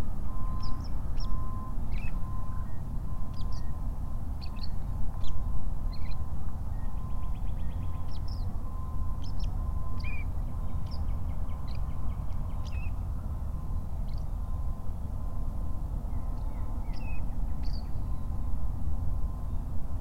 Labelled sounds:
Northern Shrike (Lanius borealis)
- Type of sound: call